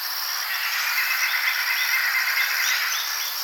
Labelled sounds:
Green Wood Hoopoe (Phoeniculus purpureus)
- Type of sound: call
- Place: Vikongwa camp and general area, Ndundulu, Udzungwa Mts, Tanzania
- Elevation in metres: 1385
- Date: 2018-11-02 08:41